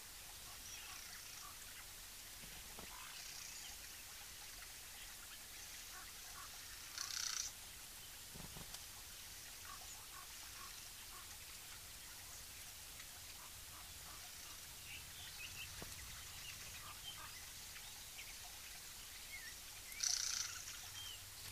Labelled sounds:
Mistle Thrush (Turdus viscivorus)